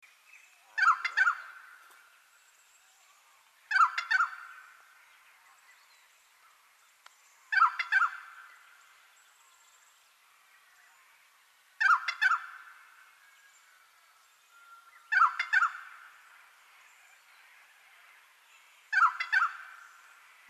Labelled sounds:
Noisy Friarbird (Philemon corniculatus)
- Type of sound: song?
- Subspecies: monachus
- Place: Gulpa Island State Forest, NSW, Australia
- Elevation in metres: 100
- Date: 2009-11-02